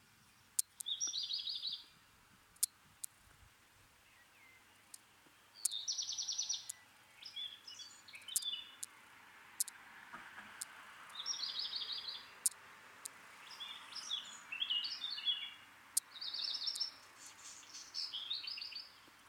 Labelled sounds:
Common Redstart (Phoenicurus phoenicurus)
- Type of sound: aberrant, song
- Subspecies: phoenicurus
- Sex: male
- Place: Beton Christen AG (near Pratteln), Arlesheim, Basel-Landschaft, Switzerland
- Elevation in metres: 280
- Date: 2020-04-26 10:30
- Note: Recorder: Dominic Bürgi; Mixed Singer (phenotypical Common Redstart imitating Black Redstart); highpass filtered; same as XC552253, XC552254, XC555181